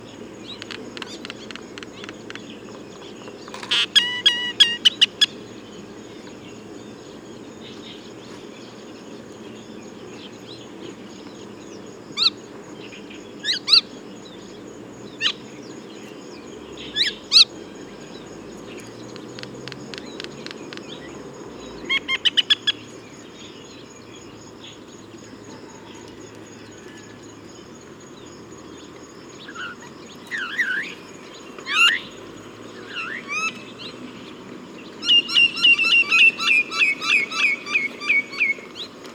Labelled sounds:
Common Myna (Acridotheres tristis)
- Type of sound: call
- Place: Jiji Wuchang Temple, Taiwan
- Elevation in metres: 240
- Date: 2020-10-22 07:30